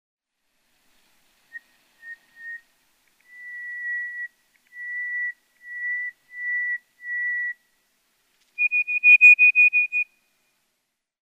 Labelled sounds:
Greater Hoopoe-Lark (Alaemon alaudipes)
- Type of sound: song
- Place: Al Wusta Governorate, Oman
- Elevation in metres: 160
- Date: 2023-01-22 09:00